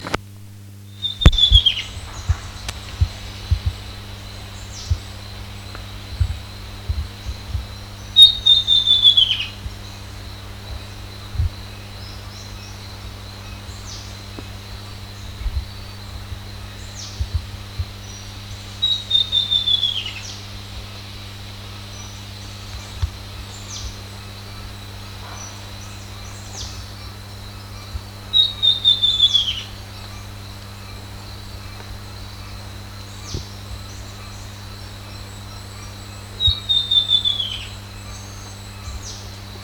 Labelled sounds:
Southern Chestnut-tailed Antbird (Sciaphylax hemimelaena)
- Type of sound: song
- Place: Parque Nacional Amboro, Santa Cruz, Bolivia
- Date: 2001-11-26